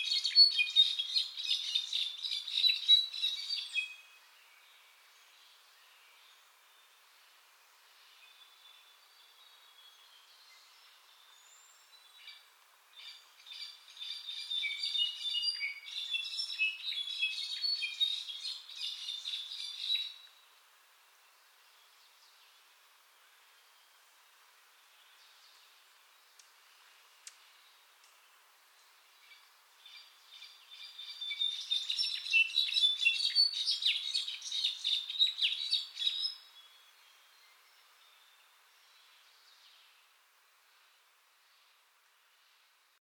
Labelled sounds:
Brown-backed Solitaire (Myadestes occidentalis)
- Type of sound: song